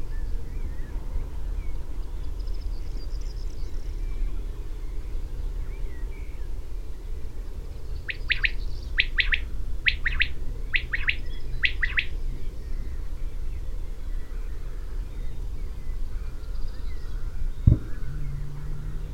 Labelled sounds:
Common Quail (Coturnix coturnix)
- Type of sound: call